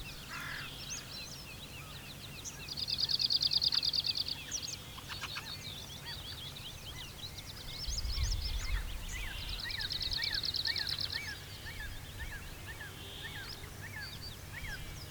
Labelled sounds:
Arctic Warbler (Phylloscopus borealis)